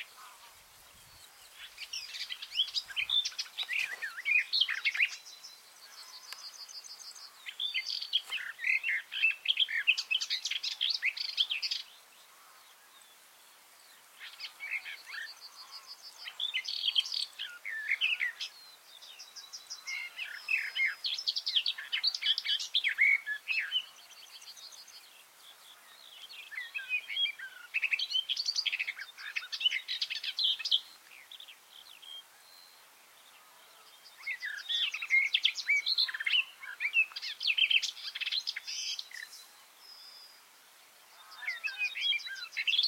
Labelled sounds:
Garden Warbler (Sylvia borin)
- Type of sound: song